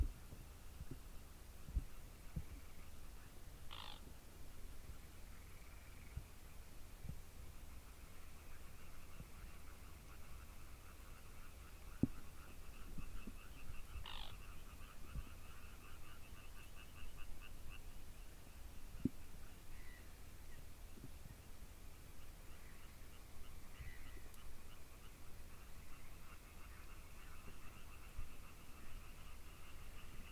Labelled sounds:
Baillon's Crake (Zapornia pusilla)
- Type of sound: call
- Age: adult
- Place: Arrondissement d'Abbeville (near Ponthoile), Somme, Hauts-de-France, France
- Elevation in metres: 0
- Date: 2021-06-07 00:08